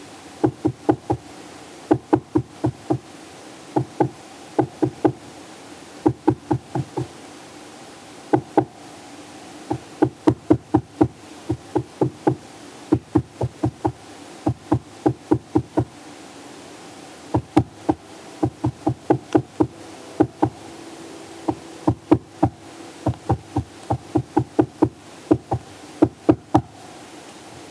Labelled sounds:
Black Woodpecker (Dryocopus martius)
- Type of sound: drumming